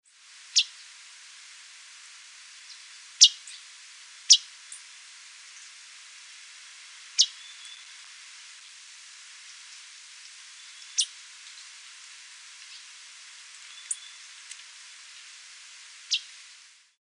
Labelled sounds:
Red Tanager (Piranga flava)
- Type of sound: call
- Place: Quebrada Las Higueritas, San Luis, Argentina
- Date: 1998-07-11